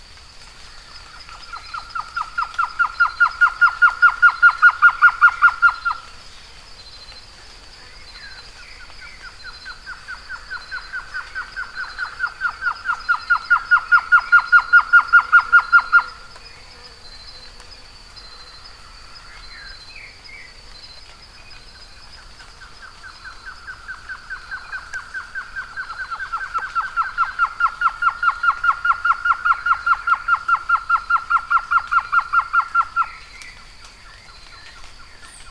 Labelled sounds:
Blue-crowned Trogon (Trogon curucui)
- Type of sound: song